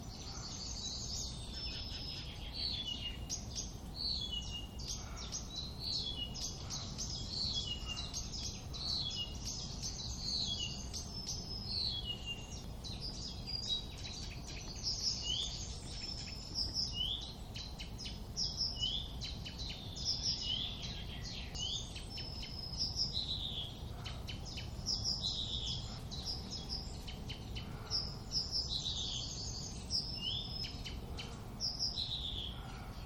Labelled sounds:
Blyth's Reed Warbler (Acrocephalus dumetorum)
- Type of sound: song
- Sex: male
- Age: adult
- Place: Region Hannover (near Langenhagen), Niedersachsen, Germany
- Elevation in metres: 50
- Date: 2021-06-24 05:13
- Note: Tascam DR-05X – recording not modified. Recorded in ground herbal layer. Bird was mainly singing from the top of a mugwort (Artemisia vulgaris – „Beifuß“ in German) plant. Scale song is the typical song of the species and not an imitation. Background - Roe Deer